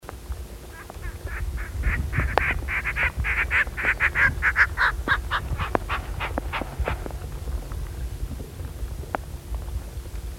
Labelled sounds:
Imperial Snipe (Gallinago imperialis)
- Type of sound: song
- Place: Zamora-Chinchipe: Reserva Tapichalaca páramo, Ecuador
- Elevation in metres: 3060
- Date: 2006-09-19 05:55
- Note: Treeline